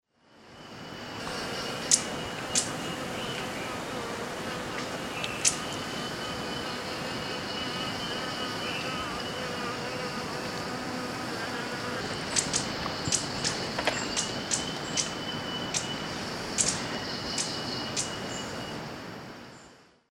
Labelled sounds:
Greenish Puffleg (Haplophaedia aureliae)
- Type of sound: call
- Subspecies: russata
- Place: Napo: lower Cordillera de los Huacamayos, Ecuador
- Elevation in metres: 1350